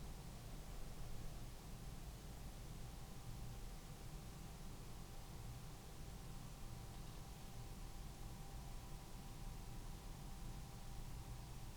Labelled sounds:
Tawny Owl (Strix aluco)